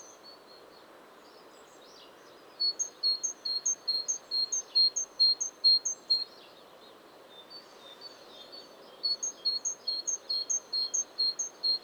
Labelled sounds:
Great Tit (Parus major)
- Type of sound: song